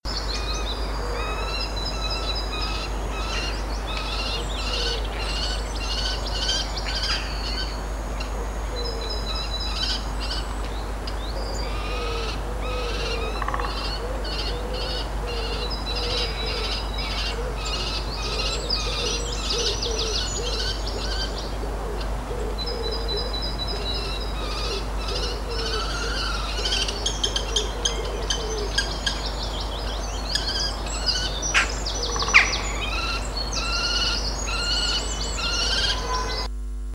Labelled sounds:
Common Kestrel (Falco tinnunculus)
- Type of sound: buntspecht, dohle, meise, rabenkrähe, ringeltaube
- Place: Osterholz (near Ritterhude), Niedersachsen, Germany
- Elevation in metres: 20
- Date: 2019-08-20 11:30